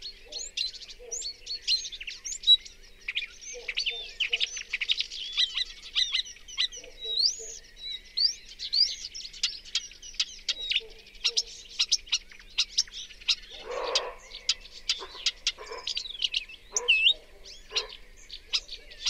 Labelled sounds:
Marsh Warbler (Acrocephalus palustris)
- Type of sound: song